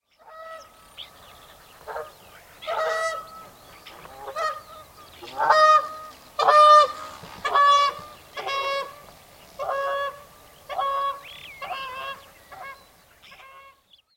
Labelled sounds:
Canada Goose (Branta canadensis)
- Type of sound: flight call
- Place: Vuontee, Laukaa, Central Finland, Finland
- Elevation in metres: 90
- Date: 2009-04-20 06:00